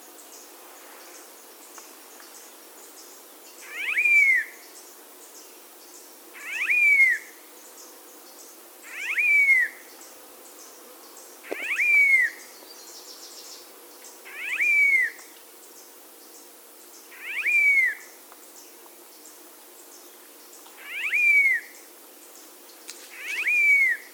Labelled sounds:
Chestnut-sided Shrike-Vireo (Vireolanius melitophrys)
- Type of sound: song